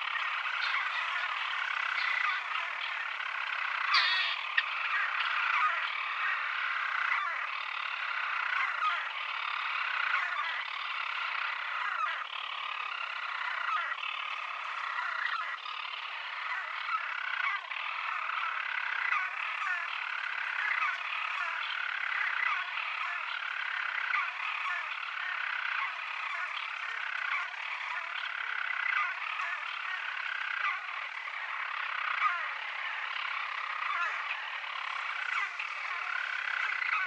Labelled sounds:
European Storm Petrel (Hydrobates pelagicus)